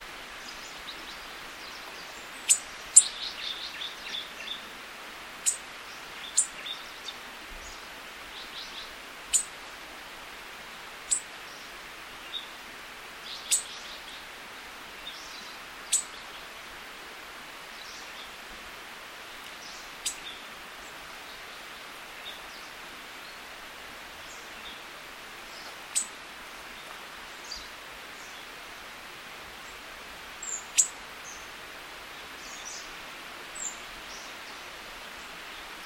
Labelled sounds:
Sri Lanka Bush Warbler (Elaphrornis palliseri)
- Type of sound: call
- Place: Horton Plains, Sri Lanka
- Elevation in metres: 2100
- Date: 2014-12-13 09:30